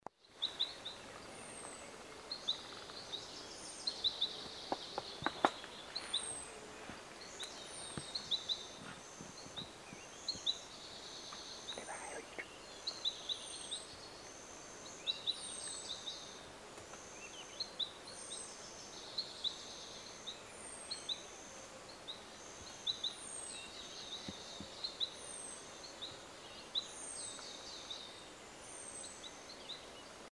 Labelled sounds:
Long-tailed Rosefinch (Carpodacus sibiricus)
- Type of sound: call
- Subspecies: ussuriensis
- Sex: male
- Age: adult
- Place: Jilin City, Jilin, China
- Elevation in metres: 500
- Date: 2023-06-23 08:09